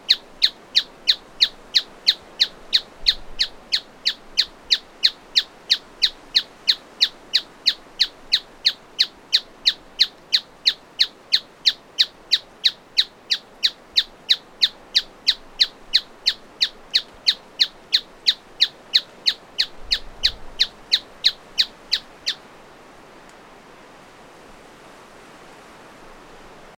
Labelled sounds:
Rock Tapaculo (Scytalopus petrophilus)
- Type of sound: song